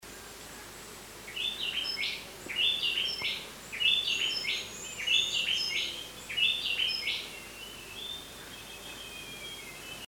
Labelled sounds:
Grey-breasted Wood Wren (Henicorhina leucophrys)
- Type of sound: song
- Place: Pichincha: Tandayapa ridge 3 km SSW Tandayapa, Ecuador
- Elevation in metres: 2250
- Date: 2004-06-27 08:05